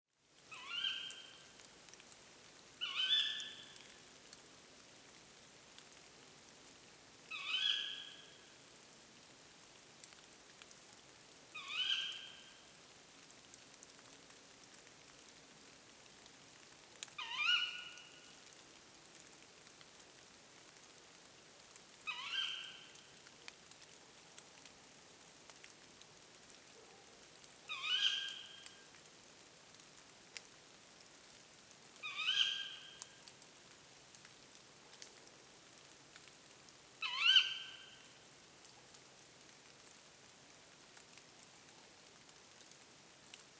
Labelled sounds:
Tawny Owl (Strix aluco)
- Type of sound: call
- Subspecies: willkonskii
- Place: Darkesh, Maneh Va Samalqan, North Khorasan Province, Iran
- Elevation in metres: 1600
- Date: 2022-04-29 23:10